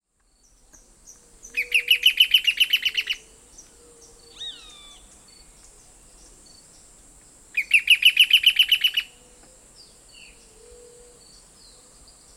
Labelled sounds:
Dusky Antbird (Cercomacroides tyrannina)
- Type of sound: song
- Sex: male
- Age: adult
- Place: Esquinas Rainforest Lodge, La Gamba, Puntarenas, Costa Rica
- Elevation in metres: 90
- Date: 2023-07-03 08:32
- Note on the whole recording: Same individual as XC862022